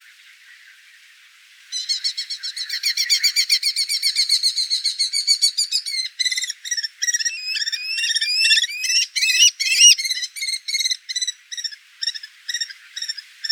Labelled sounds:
Red-footed Falcon (Falco vespertinus)
- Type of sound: call
- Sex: female, male
- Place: Comuna Maliuc, Județul Tulcea, Romania
- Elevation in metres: 0
- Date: 2014-05-09 11:30